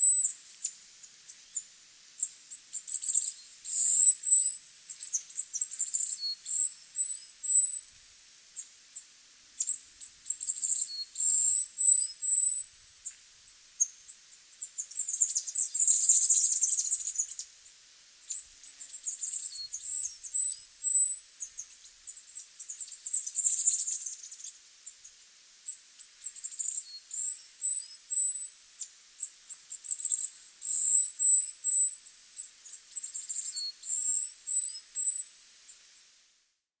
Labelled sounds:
Masked Flowerpiercer (Diglossa cyanea)